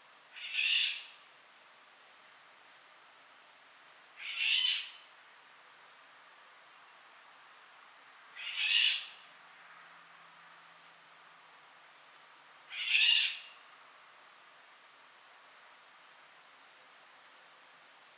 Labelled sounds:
Eurasian Golden Oriole (Oriolus oriolus)
- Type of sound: call